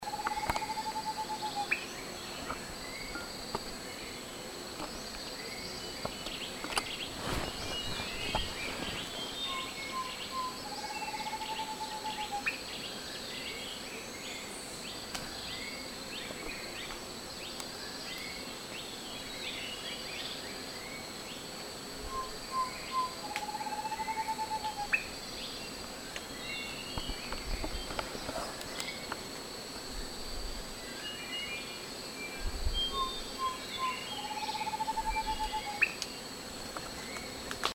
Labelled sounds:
Rufous-and-white Wren (Thryophilus rufalbus)
- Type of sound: call, song
- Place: Reserva de Vida Silvestre El Armado, Olancho, Honduras
- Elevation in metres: 1900
- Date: 2013-05-10 06:00